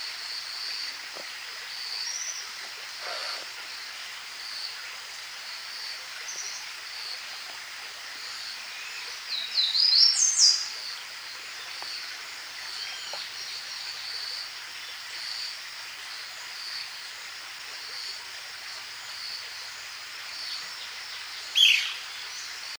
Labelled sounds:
Scaled Woodcreeper (Lepidocolaptes squamatus)
- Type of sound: call